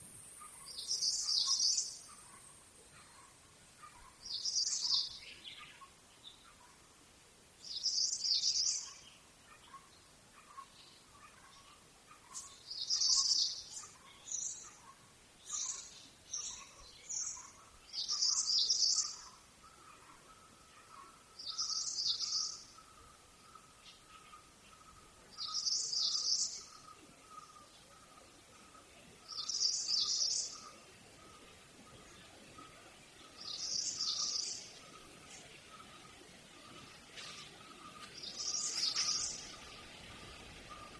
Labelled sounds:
Davison's Leaf Warbler (Phylloscopus intensior)
- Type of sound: song
- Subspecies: intensior
- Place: (Phnom Aoral) ឃុំ ត្រពាំងជោ, ស្រុកឱរ៉ាល់, ខេត្តកំពង់ស្ពឺ, Cambodia
- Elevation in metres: 1700
- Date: 2015-02-15 08:30